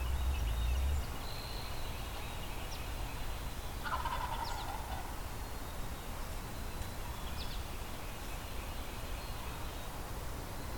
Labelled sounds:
Wild Turkey (Meleagris gallopavo)
- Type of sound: song